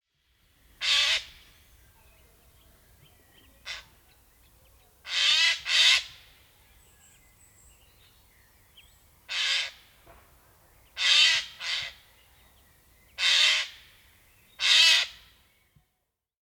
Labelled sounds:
Eurasian Jay (Garrulus glandarius)
- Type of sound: call
- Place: Saint-Jean, Cordes-sur-Ciel, Tarn, Occitanie, France
- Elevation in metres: 220
- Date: 2022-03-12 17:25
- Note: High-pass filtered. sd702 + mkh8070